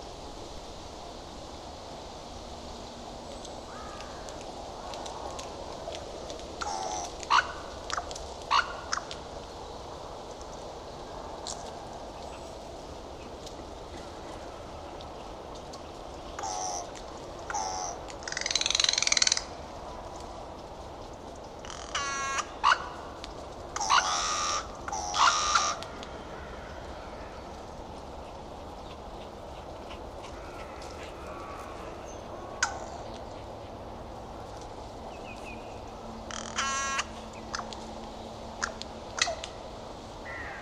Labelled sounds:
Carrion Crow (Corvus corone)
- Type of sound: call